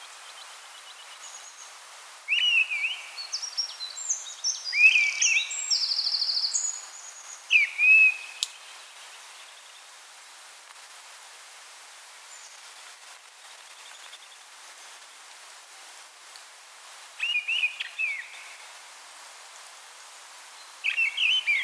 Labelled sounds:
Mistle Thrush (Turdus viscivorus)
- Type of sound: song